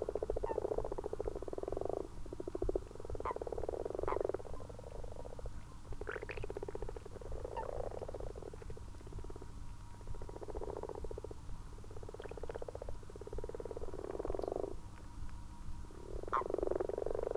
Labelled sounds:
Common Frog (Rana temporaria)
- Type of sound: advertisement call